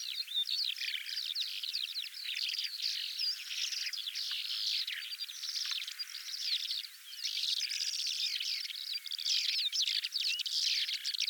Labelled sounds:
Calandra Lark (Melanocorypha calandra)